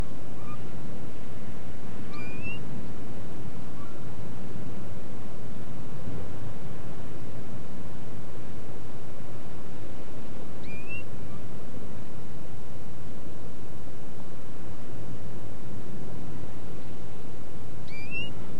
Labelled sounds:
Common Linnet (Linaria cannabina)
- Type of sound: flight call
- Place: Derrynafinnia, County Cork, Ireland
- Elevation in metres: 10
- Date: 2021-05-05 8:00